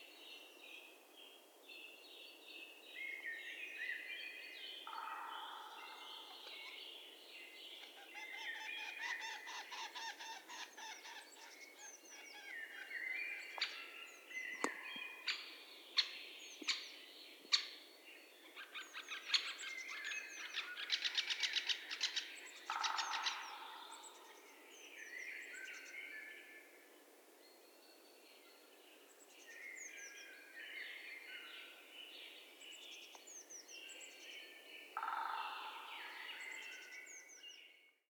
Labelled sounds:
Great Spotted Woodpecker (Dendrocopos major)